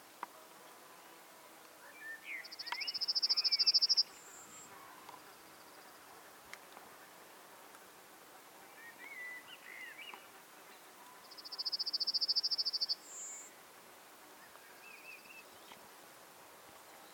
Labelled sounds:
Yellowhammer (Emberiza citrinella)
- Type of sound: song
- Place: Power Head, County Cork, Ireland
- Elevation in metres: 30
- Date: 2018-05-25 14:57